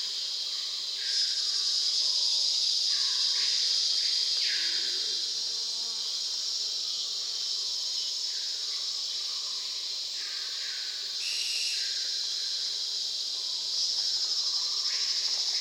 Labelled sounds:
Snethlage's Tody-Tyrant (Hemitriccus minor)
- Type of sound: song